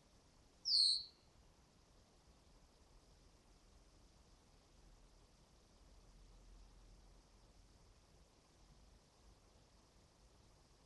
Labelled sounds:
Blue Whistling Thrush (Myophonus caeruleus)
- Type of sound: call